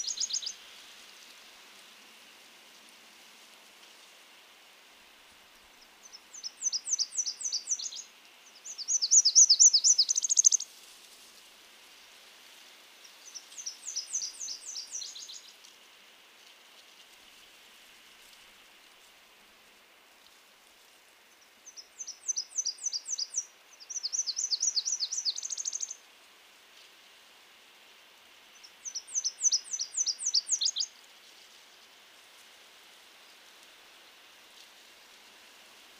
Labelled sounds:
Nashville Warbler (Leiothlypis ruficapilla)
- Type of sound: song